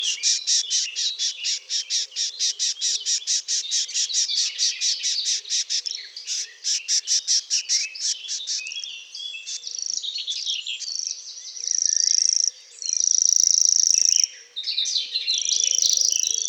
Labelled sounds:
Common Grasshopper Warbler (Locustella naevia)
- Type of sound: alarm call, buzz call
- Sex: male
- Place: Saint-Nom-la-Bretèche, Yvelines, Île-de-France, France
- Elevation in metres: 120
- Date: 2020-05-10 06:30